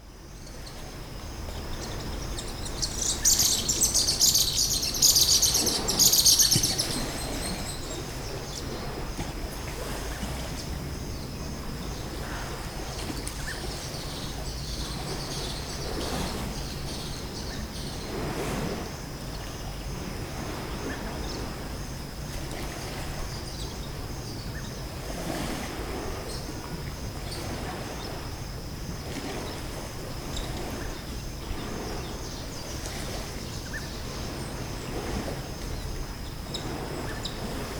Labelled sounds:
Pied Kingfisher (Ceryle rudis)
- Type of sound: call
- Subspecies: rudis
- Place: Botanical Gardens Entebbe, Wakisso District, Uganda
- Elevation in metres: 1100
- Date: 2013-06-07 06:30
- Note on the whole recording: Several birds calling near lake shore